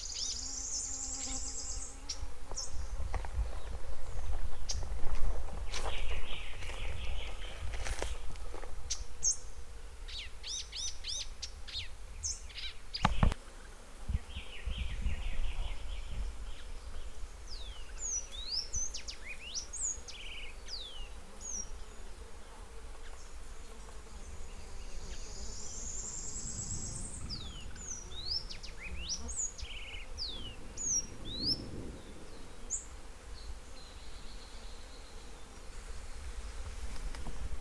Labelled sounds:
Black-goggled Tanager (Trichothraupis melanops)
- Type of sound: song